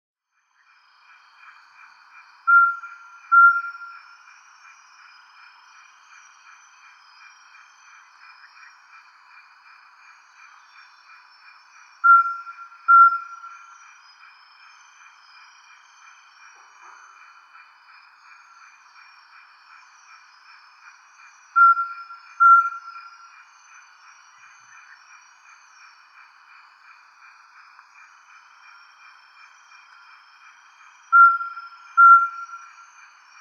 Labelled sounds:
Mountain Scops Owl (Otus spilocephalus)
- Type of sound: song
- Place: Bishop trail. Fraser's Hill (Bukit Fraser), Pahang, Malaysia
- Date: 2014-05-26 06:30